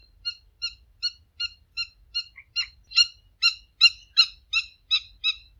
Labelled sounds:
Black-winged Stilt (Himantopus himantopus)
- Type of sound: alarm call
- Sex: male
- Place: Winden am See (near Neusiedl am See), Eisenstadt-Umgebung, Burgenland, Austria
- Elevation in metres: 120
- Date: 2021-06-05 09:30